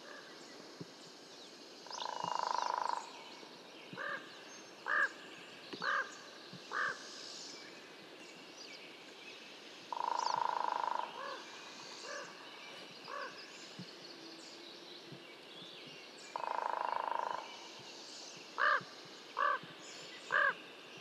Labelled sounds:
Northern Raven (Corvus corax)
- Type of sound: call